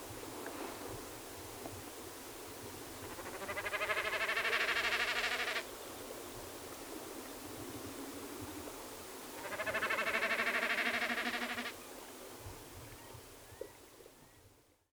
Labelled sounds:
Common Snipe (Gallinago gallinago)
- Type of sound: song